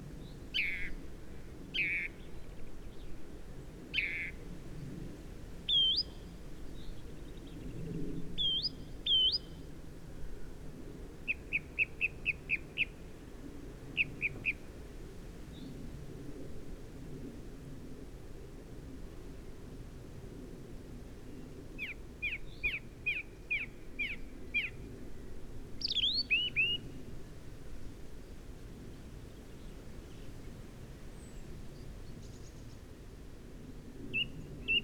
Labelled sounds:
Song Thrush (Turdus philomelos)
- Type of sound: song